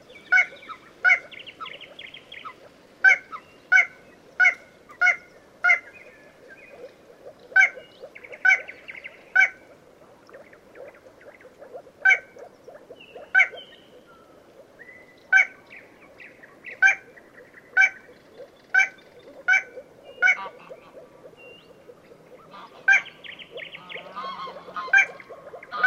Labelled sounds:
Little Crake (Zapornia parva)
- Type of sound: song